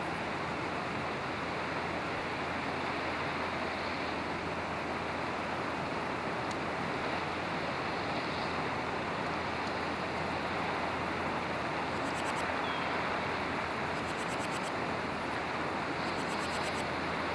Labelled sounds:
Dunlin (Calidris alpina)